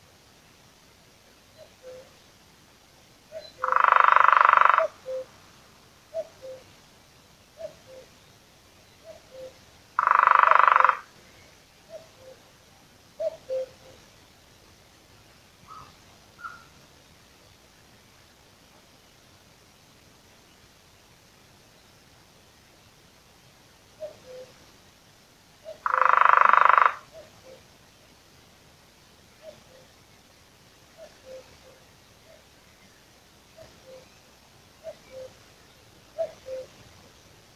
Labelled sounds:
Lesser Spotted Woodpecker (Dryobates minor)
- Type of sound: drumming